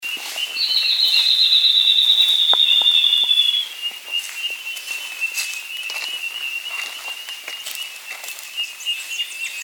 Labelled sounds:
Sierra Nevada Antpitta (Grallaria spatiator)
- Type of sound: song
- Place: RNA El Dorado, Sierra de Santa Marta, Magdalena, Colombia
- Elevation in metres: 2550
- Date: 2007-02-09 06:36
- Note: A likely future split